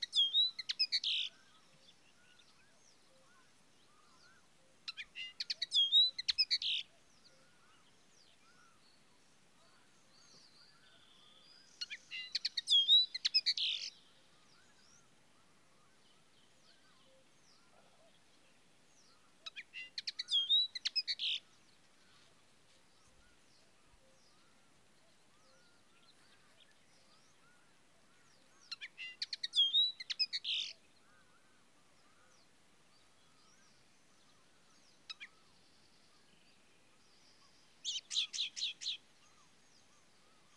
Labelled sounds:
Common Linnet (Linaria cannabina)
- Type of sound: song